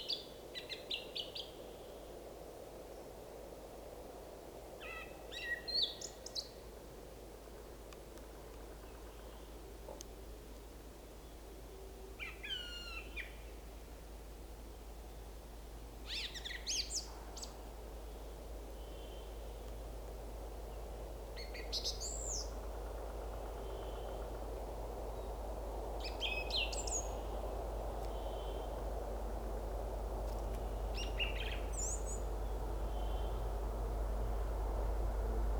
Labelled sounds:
Song Thrush (Turdus philomelos)
- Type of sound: song